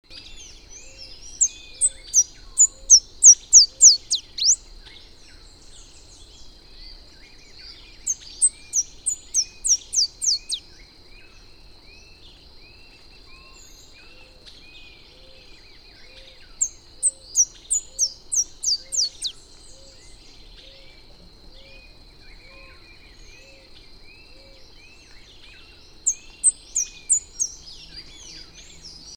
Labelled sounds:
Orange-headed Tanager (Thlypopsis sordida)
- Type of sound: song
- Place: 6km north of Perequê, RJ, Brazil
- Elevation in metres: 20
- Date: 2001-10-25 06:39
- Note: on top of small tree in scrub beside road - probably the same bird recorded in XC84778